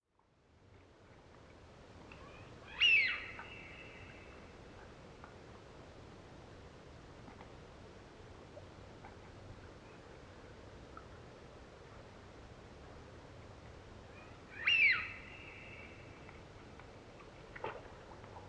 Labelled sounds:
Eurasian Wigeon (Mareca penelope)
- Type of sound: song
- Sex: male
- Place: Fårskäret, Nordmaling Municipality, Västerbottens län, Sweden
- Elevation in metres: 0
- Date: 2021-04-26 06:00